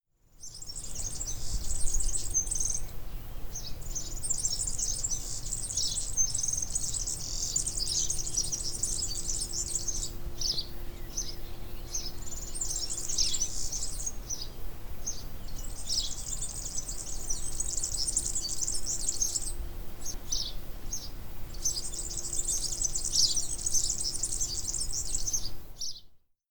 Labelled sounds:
European Serin (Serinus serinus)
- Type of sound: song
- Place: San Marco dei Cavoti, Benevento, Campania, Italy
- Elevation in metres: 700
- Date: 2016-07-12 14:30